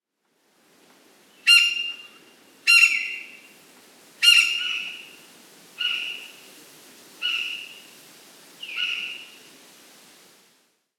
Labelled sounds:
Laced Woodpecker (Picus vittatus)
- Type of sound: call
- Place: near Haew Suwat Waterfall, Khao Yai National Park, Thailand
- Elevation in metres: 650
- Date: 2016-04-26 17:30